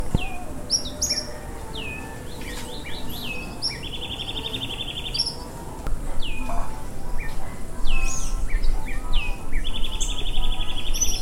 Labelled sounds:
Black-striped Sparrow (Arremonops conirostris)
- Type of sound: song
- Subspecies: inexpectatus
- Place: Anapoima, Cundinamarca, Colombia
- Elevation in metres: 700
- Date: 2017-11-12 13:10